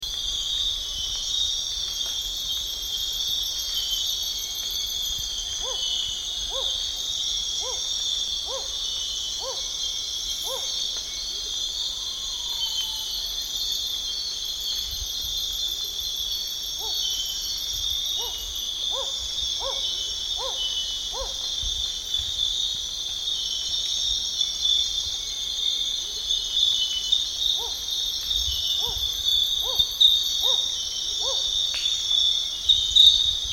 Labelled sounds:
Long-tailed Potoo (Nyctibius aethereus)
- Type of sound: call
- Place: Tierra Blanca, Loreto, Peru
- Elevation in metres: 170
- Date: 2013-06-14